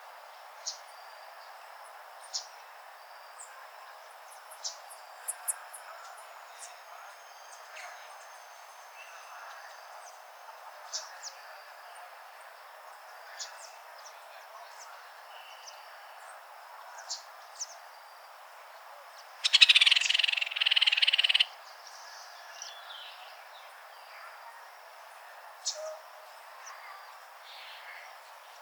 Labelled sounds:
Red-crowned Woodpecker (Melanerpes rubricapillus)